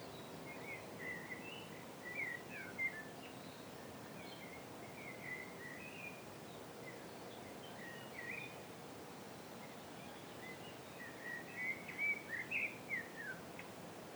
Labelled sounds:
Common Blackbird (Turdus merula)
- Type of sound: song